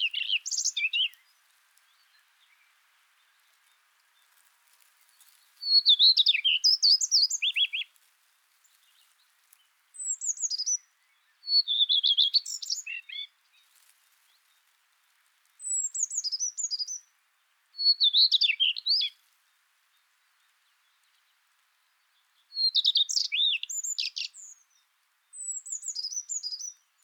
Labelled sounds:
Common Redstart (Phoenicurus phoenicurus)
- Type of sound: song